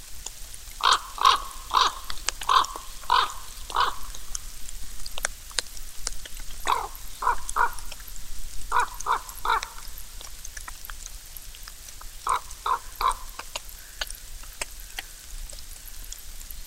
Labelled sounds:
Northern Raven (Corvus corax)
- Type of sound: call